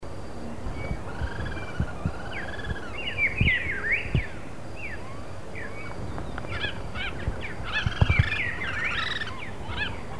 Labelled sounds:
Apical Flycatcher (Myiarchus apicalis)
- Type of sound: song
- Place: Barrio El Poblado (alrededores de San Gil), Vereda Buenos Aires, municipio San Gil, Santander, Colombia
- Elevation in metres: 1100
- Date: 2000-07-03 09:00